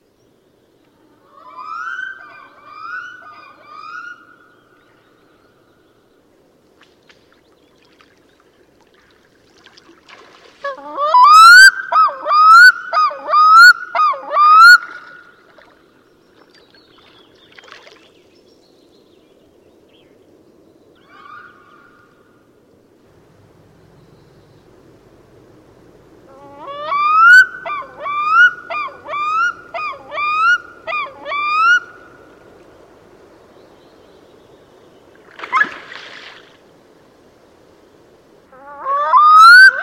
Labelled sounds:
Black-throated Loon (Gavia arctica)